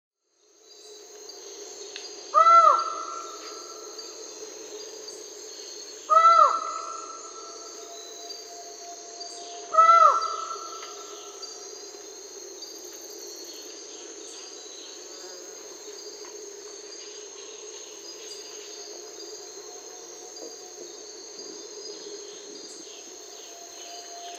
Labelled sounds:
Collared Forest Falcon (Micrastur semitorquatus)
- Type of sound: song
- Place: Mozeskreek area, W Suriname, Suriname
- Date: 2014-03-14 06:00